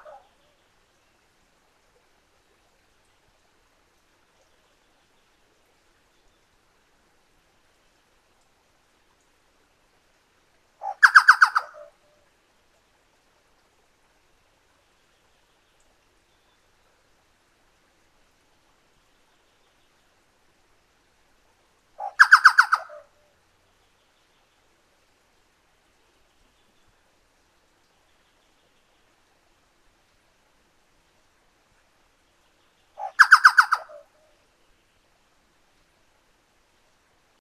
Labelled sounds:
Chucao Tapaculo (Scelorchilus rubecula)
- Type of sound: song